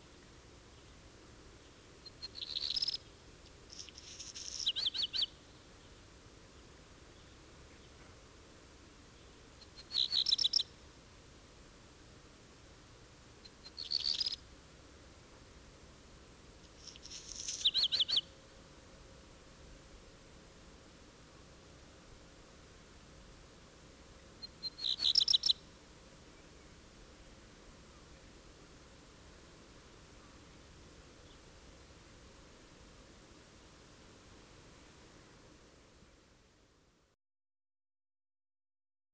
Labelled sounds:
Black Redstart (Phoenicurus ochruros)
- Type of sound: song